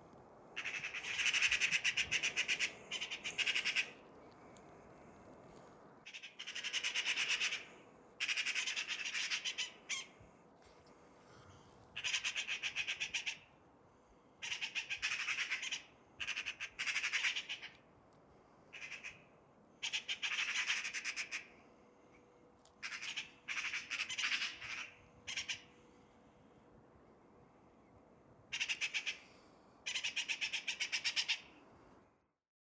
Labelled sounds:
Eurasian Magpie (Pica pica)